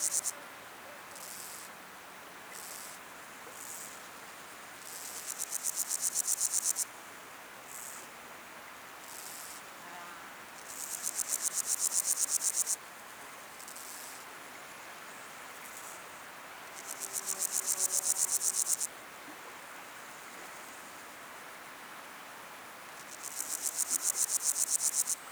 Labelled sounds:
Meadow Grasshopper (Pseudochorthippus parallelus)
- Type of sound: calling song